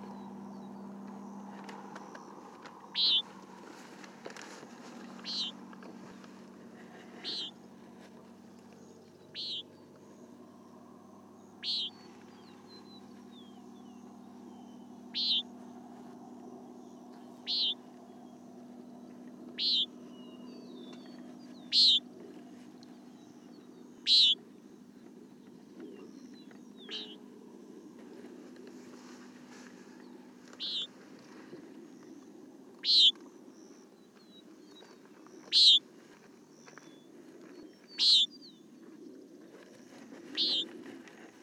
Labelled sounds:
Common Nighthawk (Chordeiles minor)
- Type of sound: call